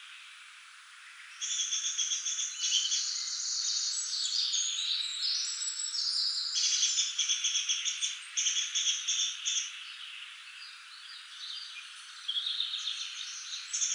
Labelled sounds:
Song Thrush (Turdus philomelos)